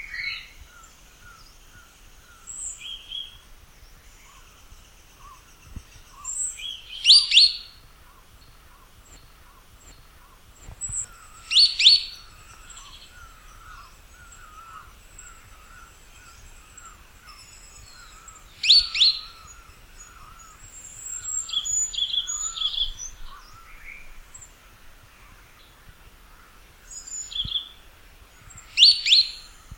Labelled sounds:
Grey-headed Parakeet (Psittacula finschii)